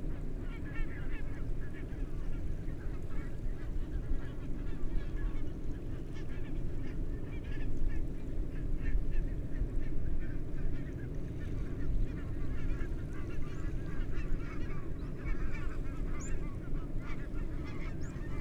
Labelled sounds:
Pink-footed Goose (Anser brachyrhynchus)